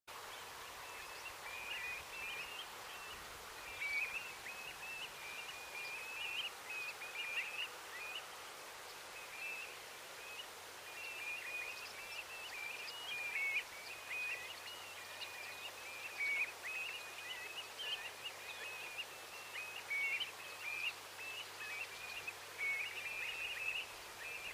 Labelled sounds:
Common Ringed Plover (Charadrius hiaticula)
- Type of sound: call, flight call, song
- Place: brazo del este, sevilla, andalucía, Spain
- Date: 2015-11-02
- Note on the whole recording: Parte 2 de 4. El grueso de los individuos eran de esta especie, además de algunos Calidris Alpina y Calidris Minuta. El lugar donde se ha hecho la grabación es una tabla de arroz ya cosechada que aún no se había fangueado ni estaba inundada, siendo una gran extensión de barro. Durante todo el día hay una cierta cantidad de aves limícolas, pero al anochecer su número se incrementa sensiblemente. Cerca hay un canal de riego para los arrozales jalonado de acacias